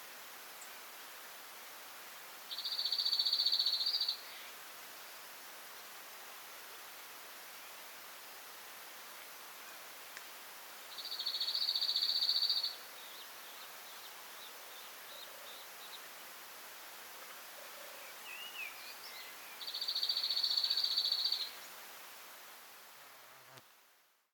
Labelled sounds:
Cirl Bunting (Emberiza cirlus)
- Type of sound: song